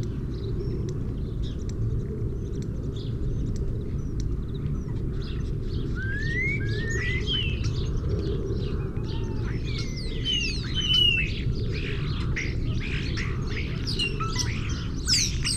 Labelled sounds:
Common Starling (Sturnus vulgaris)